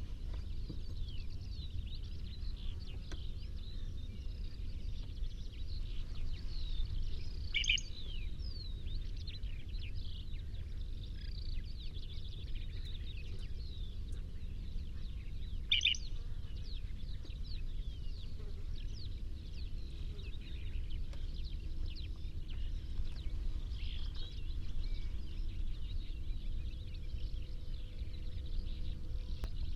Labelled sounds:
Iberian Grey Shrike (Lanius meridionalis)
- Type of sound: song